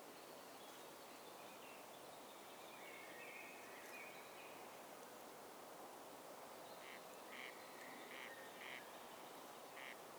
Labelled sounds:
Corn Crake (Crex crex)
- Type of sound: song